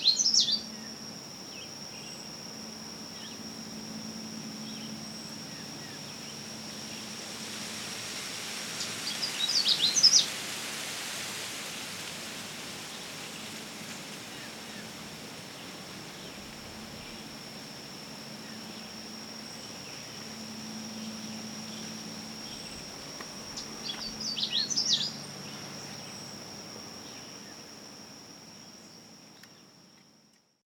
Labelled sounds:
Canada Warbler (Cardellina canadensis)